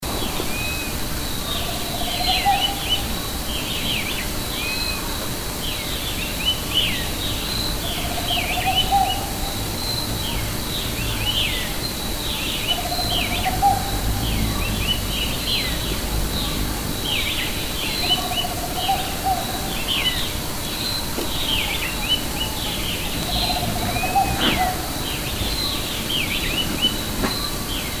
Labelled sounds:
Tropical Screech Owl (Megascops choliba)
- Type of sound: song
- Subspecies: wetmorei
- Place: Salta: Gallinato, 1370 m, Argentina
- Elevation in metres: 1400
- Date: 2022-12-31 05:45